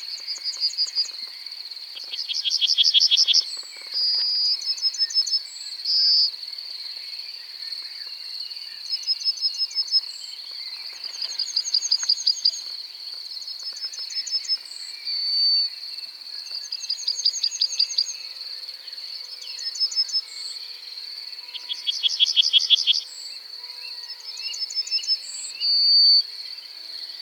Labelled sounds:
Yellowhammer (Emberiza citrinella)
- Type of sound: song